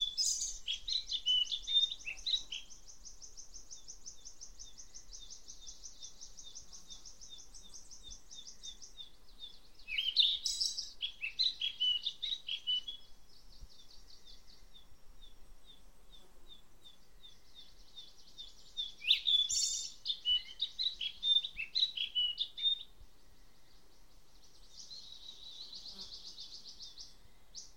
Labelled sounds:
Green-backed Flycatcher (Ficedula elisae)
- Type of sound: song
- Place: Qinyuan, Shanxi, China
- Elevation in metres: 30
- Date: 2022-06-10 08:00